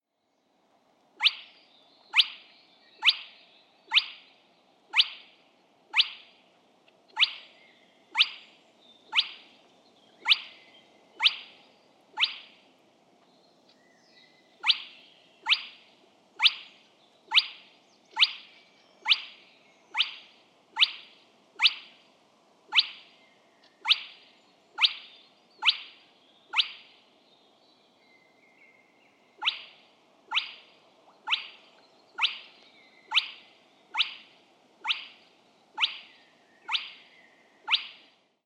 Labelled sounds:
Spotted Crake (Porzana porzana)
- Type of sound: song
- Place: Bodbäcken, Umeå Municipality, Västerbottens län, Sweden
- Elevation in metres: 120
- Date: 2020-06-02 23:00